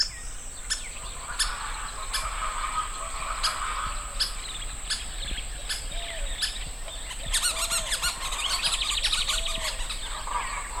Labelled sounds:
Streaked Flycatcher (Myiodynastes maculatus)
- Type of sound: call
- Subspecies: tobagensis
- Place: Guataparo area, Carabobo 500 -, Venezuela
- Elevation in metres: 800
- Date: 1995-04-23 08:45